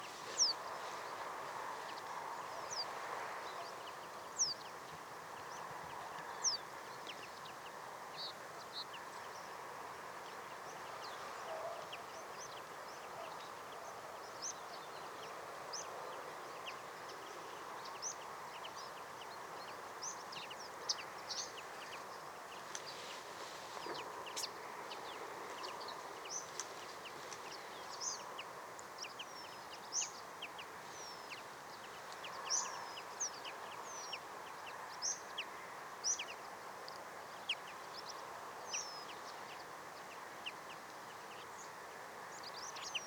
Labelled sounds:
Eurasian Penduline Tit (Remiz pendulinus)
- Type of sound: flight call
- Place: Biscarrosse, Landes, Nouvelle-Aquitaine, France
- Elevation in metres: 20
- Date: 2019-10-27 08:00